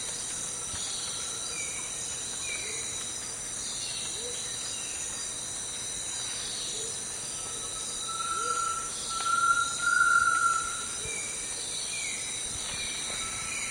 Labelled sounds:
Great Tinamou (Tinamus major)
- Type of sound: call